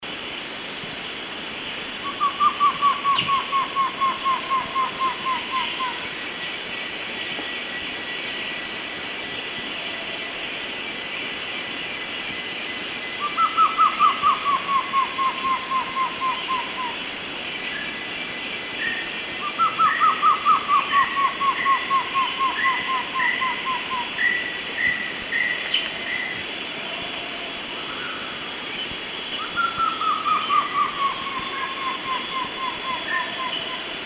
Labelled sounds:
Diard's Trogon (Harpactes diardii)
- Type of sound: song
- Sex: male
- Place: Khao Ka Chong Water Fall (near ตำบล ช่อง), อำเภอ นาโยง, ตรัง, Thailand
- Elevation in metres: 70
- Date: 1984-06-18 15:30
- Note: One male flying around through upper storey